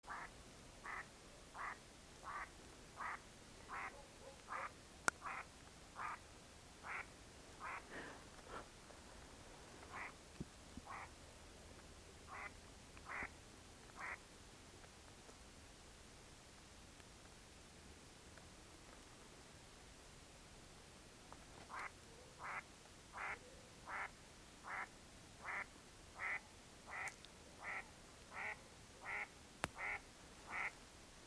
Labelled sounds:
Mallard (Anas platyrhynchos)
- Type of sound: call
- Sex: female
- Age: adult
- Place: Bol'shiye Algashi, Shumerlinsky District, Chuvashia, Russian Federation
- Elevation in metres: 80
- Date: 2020-04-06 19:00